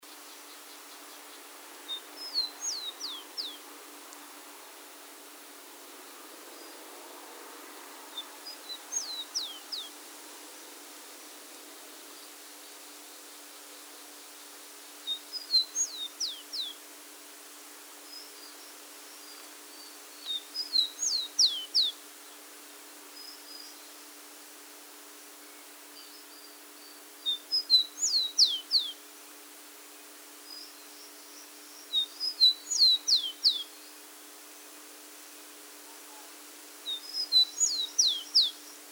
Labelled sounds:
Rufous-collared Sparrow (Zonotrichia capensis)
- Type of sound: song
- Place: Pico Caledônia, RJ, Brazil
- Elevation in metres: 1800
- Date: 2006-11-18 10:35
- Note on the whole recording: Singing in response to playback in background of another recording. Recording edited to remove most of competing Stephanophorus song